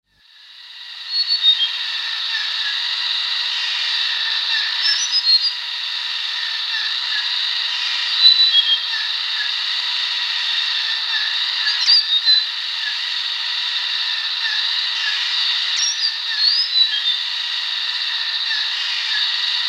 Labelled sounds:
Bornean Blue Flycatcher (Cyornis superbus)
- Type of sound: song
- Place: Danum Valley, Sabah, Borneo, Malaysia
- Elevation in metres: 280